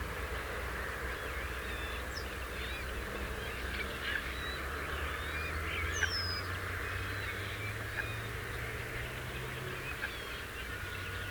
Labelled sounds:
Eurasian Penduline Tit (Remiz pendulinus)
- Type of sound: song